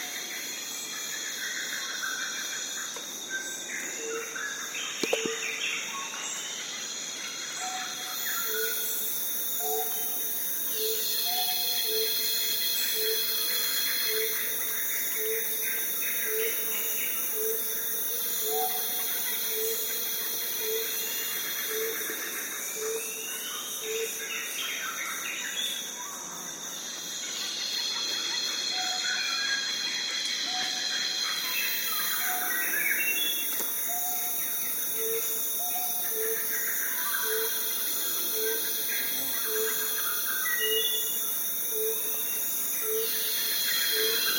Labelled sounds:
Fiery-breasted Bushshrike (Malaconotus cruentus)
- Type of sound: call
- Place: American University of Central Africa (AUCA), Equatorial Guinea
- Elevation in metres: 650
- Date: 2018-01-12 10:39